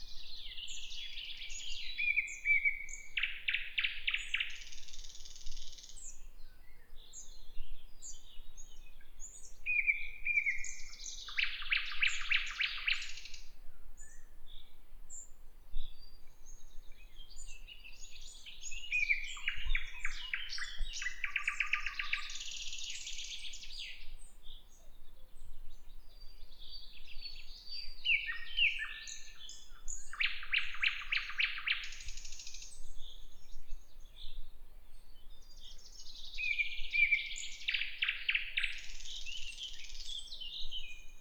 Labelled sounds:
Thrush Nightingale (Luscinia luscinia)
- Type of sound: song